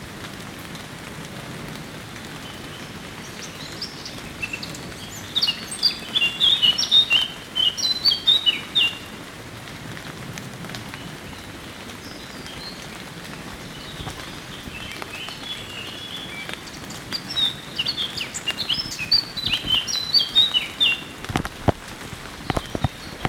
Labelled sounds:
Eurasian Blackcap (Sylvia atricapilla)
- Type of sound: song